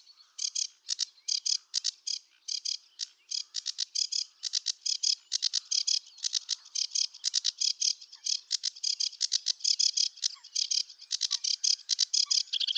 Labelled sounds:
Sedge Warbler (Acrocephalus schoenobaenus)
- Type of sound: song